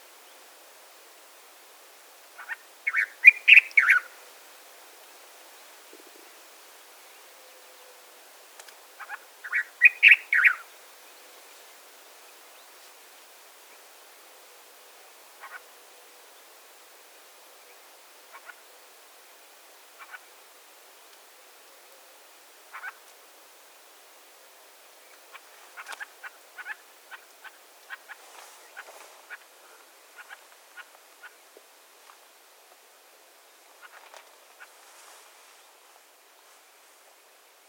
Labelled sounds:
White-spectacled Bulbul (Pycnonotus xanthopygos)
- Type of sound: song